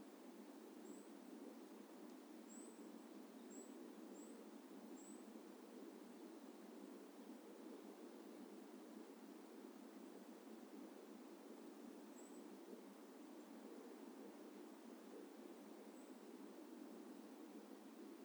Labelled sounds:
Goldcrest (Regulus regulus)
- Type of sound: call